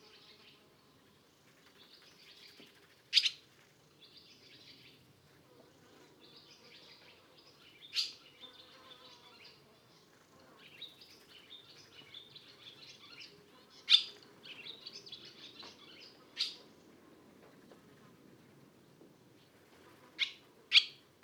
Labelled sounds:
Barn Swallow (Hirundo rustica)